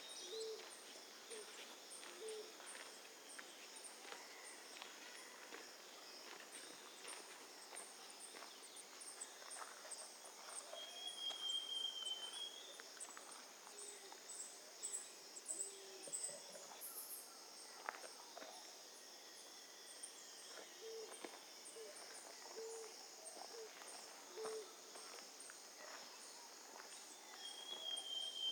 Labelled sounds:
Scaled Pigeon (Patagioenas speciosa)
- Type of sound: song